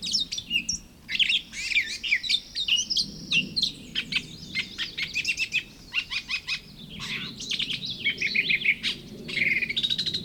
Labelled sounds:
Grey Catbird (Dumetella carolinensis)